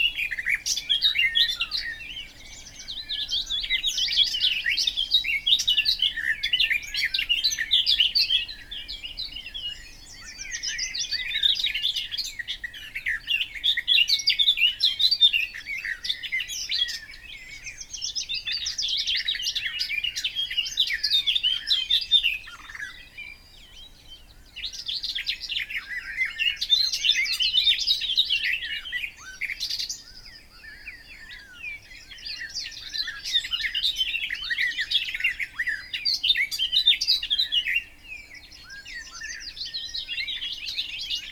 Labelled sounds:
Garden Warbler (Sylvia borin)
- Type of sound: song